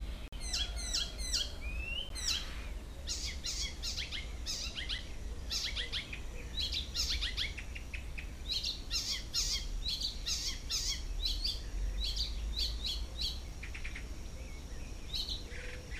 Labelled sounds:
Icterine Warbler (Hippolais icterina)
- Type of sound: song
- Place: Dahme-Heideseen (near Storkow (Mark)), Brandenburg, Germany
- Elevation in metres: 30
- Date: 2014-05-17 05:38